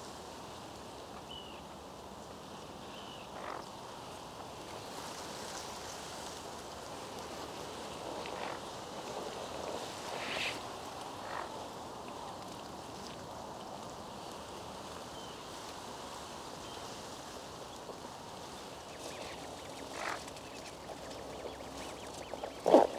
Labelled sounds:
Eurasian Wigeon (Mareca penelope)
- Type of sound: call